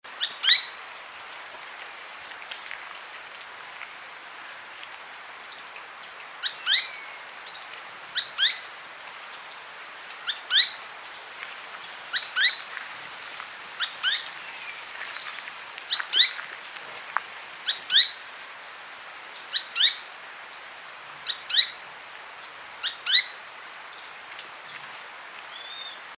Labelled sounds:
Azara's Spinetail (Synallaxis azarae)
- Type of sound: song
- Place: Downhill from Tandayapa Bird Lodge, Pichincha, Ecuador
- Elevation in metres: 1800
- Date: 2017-11-17 10:00
- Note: About 15ft away in underbrush along a road on forest edge